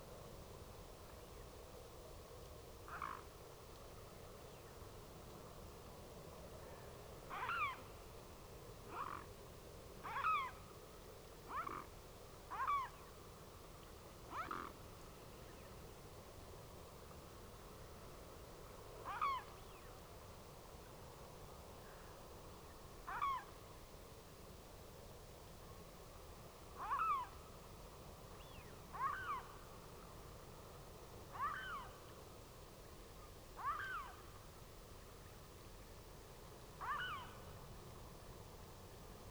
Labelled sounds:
Mute Swan (Cygnus olor)
- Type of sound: call
- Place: Tacumshin Lake (East End), County Wexford, Ireland
- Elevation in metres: 0
- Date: 2024-01-07 23:00